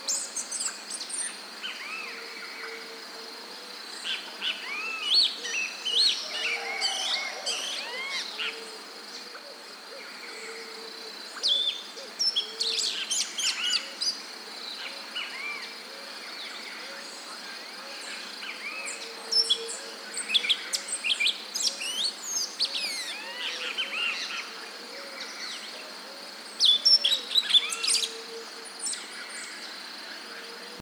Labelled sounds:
Yellow-legged Thrush (Turdus flavipes)
- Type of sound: song